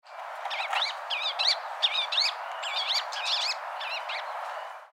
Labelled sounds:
Bronzy Sunbird (Nectarinia kilimensis)
- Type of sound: call
- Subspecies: kilimensis
- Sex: male
- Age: juvenile
- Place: Kitisuru, Nairobi, Kenya
- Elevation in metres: 1700
- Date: 2014-11-12 07:30